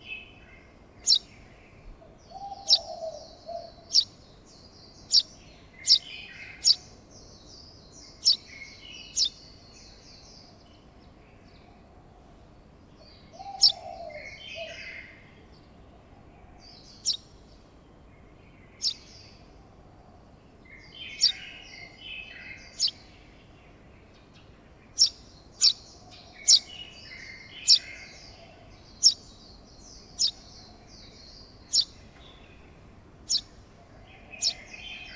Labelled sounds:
Eurasian Tree Sparrow (Passer montanus)
- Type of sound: call